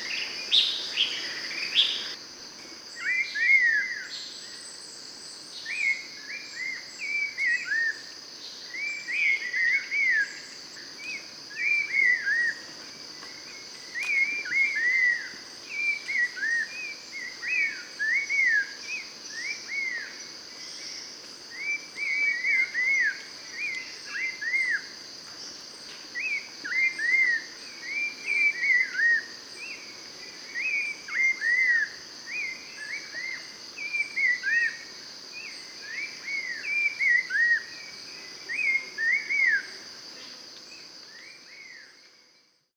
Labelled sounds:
Abbott's Babbler (Malacocincla abbotti)